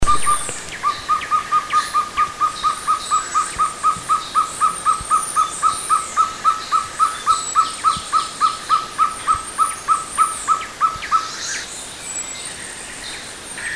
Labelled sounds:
Blackish Tapaculo (Scytalopus latrans)
- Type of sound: song
- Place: Reserva Natural Los Portales, Gachantivá, Boyacá, Colombia
- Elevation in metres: 2600
- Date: 2018-01-13 06:36